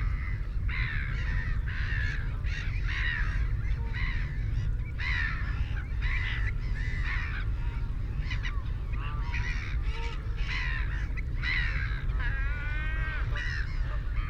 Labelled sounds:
Black-headed Gull (Chroicocephalus ridibundus)
- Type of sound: call